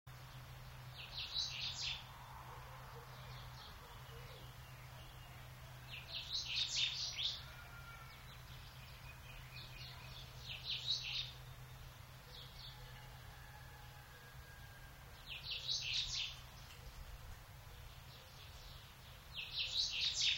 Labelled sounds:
House Bunting (Emberiza sahari)
- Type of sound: song
- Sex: male
- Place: oualidia, el jadida, marruecos, Morocco
- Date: 2017-06-21
- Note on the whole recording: Canto del macho vecino y rival de una pareja que residía en la casa en la que unos amigos y yo nos alojamos unos días con un macho vecino. Los animales al principio se mostraban desconfiados pero al pasar el tiempo se fueron dejando ver y acercar más